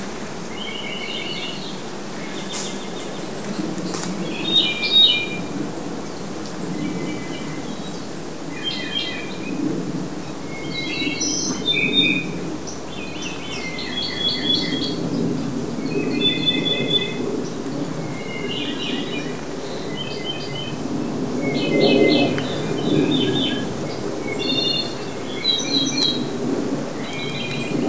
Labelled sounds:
Ryukyu Robin (Larvivora komadori)
- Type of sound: song
- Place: Amami National forest, north part of Amami, Japan
- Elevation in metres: 260
- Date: 2018-03-02 11:00
- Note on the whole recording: At least two different birds countersinging, but neither of them especially close